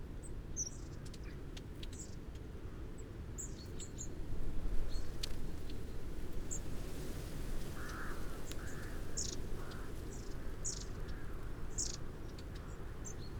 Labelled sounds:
Long-tailed Tit (Aegithalos caudatus)